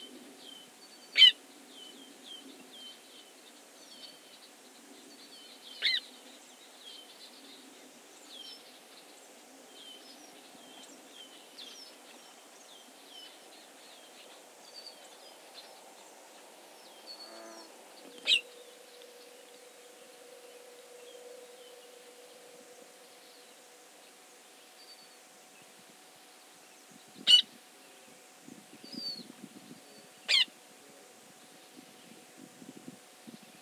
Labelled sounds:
Virginia Rail (Rallus limicola)
- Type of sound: call